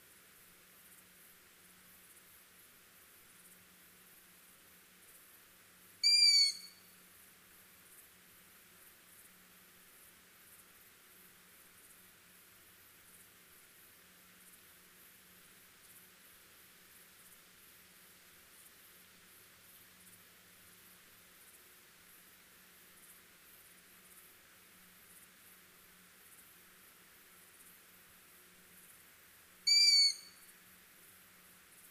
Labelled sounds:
Long-eared Owl (Asio otus)
- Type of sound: call of fledglings